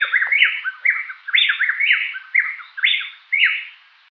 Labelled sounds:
Plain-tailed Wren (Pheugopedius euophrys)
- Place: Cabañas San Isidro, Cosanga, Quijos, Napo, Ecuador
- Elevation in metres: 2100
- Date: 2021-09-28 11:00